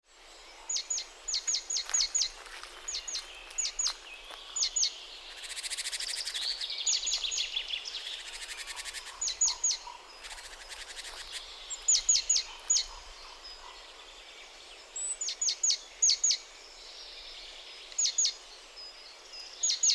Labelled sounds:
Great Tit (Parus major)
- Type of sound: call
- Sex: male
- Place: Gmina Lipowiec Kościelny, mławski, mazowieckie, Poland
- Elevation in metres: 140
- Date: 2017-03-29 09:00